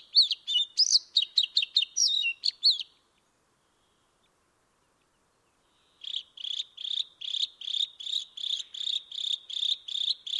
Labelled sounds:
Bluethroat (Luscinia svecica)
- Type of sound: song